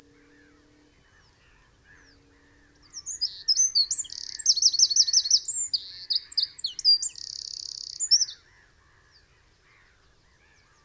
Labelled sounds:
Eurasian Wren (Troglodytes troglodytes)
- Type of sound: song
- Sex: male
- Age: adult
- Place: Tacumshin Lake (East End), County Wexford, Ireland
- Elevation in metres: 0
- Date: 2024-03-15 18:30